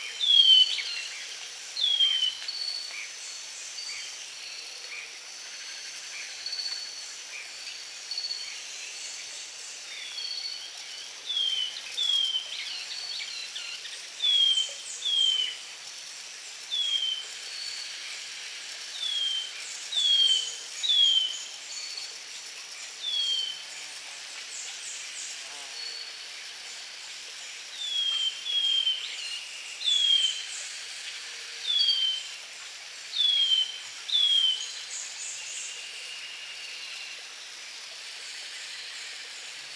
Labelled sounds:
Alagoas Antwren (Myrmotherula snowi)